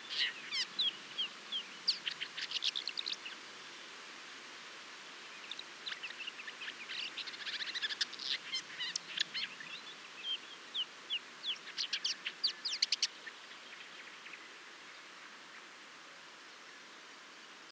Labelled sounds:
Red-backed Shrike (Lanius collurio)
- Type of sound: song